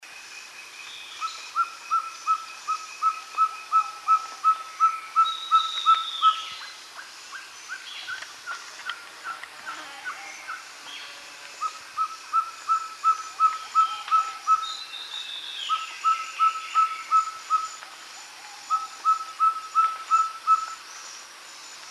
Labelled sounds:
Ferruginous Pygmy Owl (Glaucidium brasilianum)
- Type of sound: song
- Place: Parque Estadual Chandless, Santa Rosa do Purus, Acre, Brazil
- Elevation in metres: 220
- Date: 2008-08-06 8:20
- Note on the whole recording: DCB 627-11, after imitation